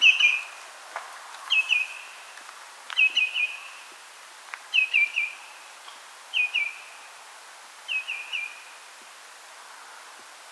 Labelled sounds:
Common Redshank (Tringa totanus)
- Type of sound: alarm call, flight call
- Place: Conceição de Tavira, Tavira, Faro, Portugal
- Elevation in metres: 90
- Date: 2019-09-13 17:42